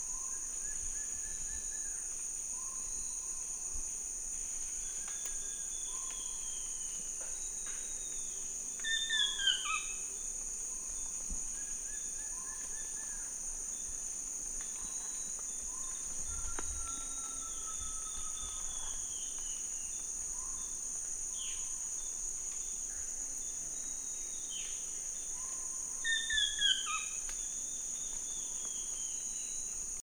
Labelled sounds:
Buff-throated Foliage-gleaner (Automolus ochrolaemus)
- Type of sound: song